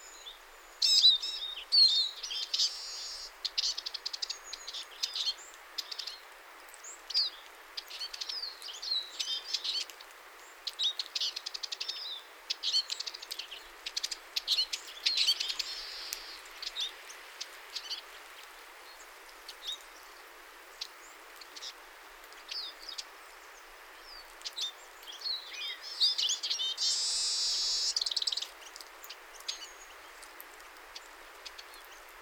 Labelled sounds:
Eurasian Siskin (Spinus spinus)
- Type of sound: call